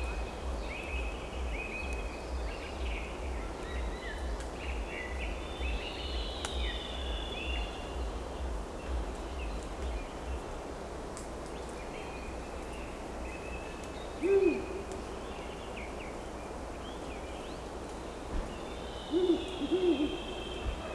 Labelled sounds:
Ural Owl (Strix uralensis)